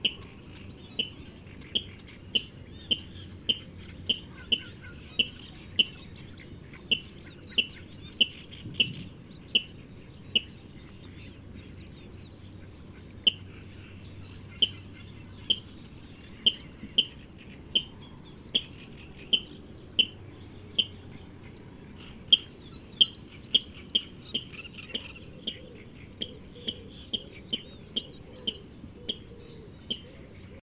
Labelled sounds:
Water Rail (Rallus aquaticus)
- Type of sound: song